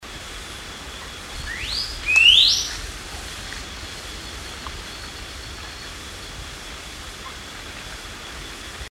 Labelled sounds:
Chestnut-capped Piha (Lipaugus weberi)
- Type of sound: call, song
- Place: Reserva La Serrana (Vereda La Serrana), Anori, Antioquia, Colombia
- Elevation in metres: 1800
- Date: 2000-06-05 16:00
- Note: Song (very sporadic...). Substitute XC45302